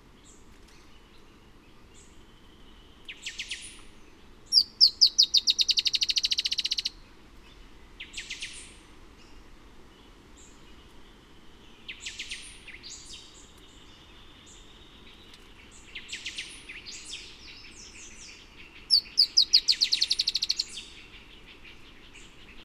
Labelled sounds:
Dusky-tailed Antbird (Drymophila malura)
- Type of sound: song